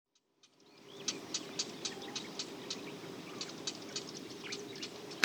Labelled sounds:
Black-browed Reed Warbler (Acrocephalus bistrigiceps)
- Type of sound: call
- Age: adult
- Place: Shamushang, Imphal West, Manipur, India
- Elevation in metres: 750
- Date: 2021-02-20 06:40